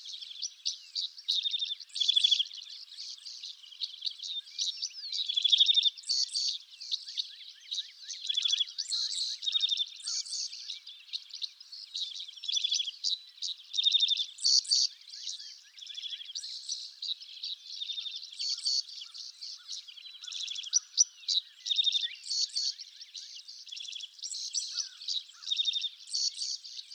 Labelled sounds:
Dickcissel (Spiza americana)